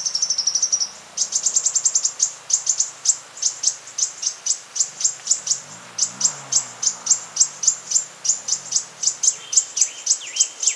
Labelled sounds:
Mrs. Gould's Sunbird (Aethopyga gouldiae)
- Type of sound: call